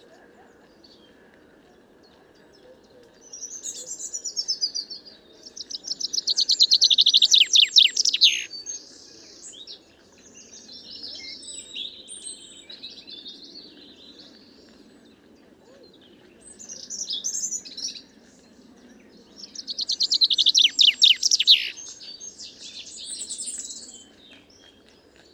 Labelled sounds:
Common Chaffinch (Fringilla coelebs)
- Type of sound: song